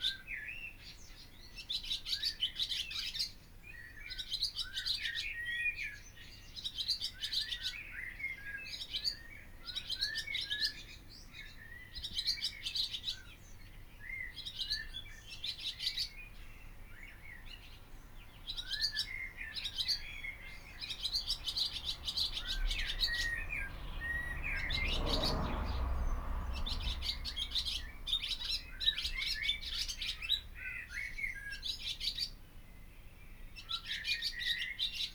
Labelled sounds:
Barn Swallow (Hirundo rustica)
- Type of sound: song